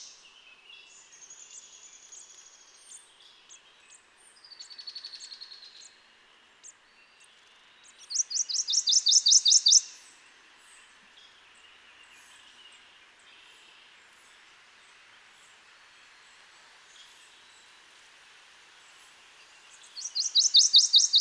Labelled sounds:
Prothonotary Warbler (Protonotaria citrea)